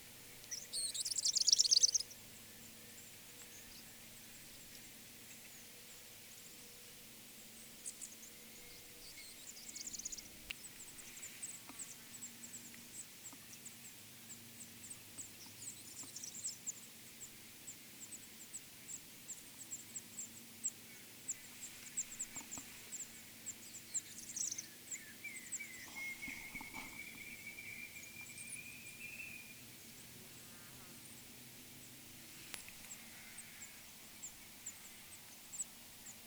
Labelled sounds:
Purple-backed Fairywren (Malurus assimilis)
- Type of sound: song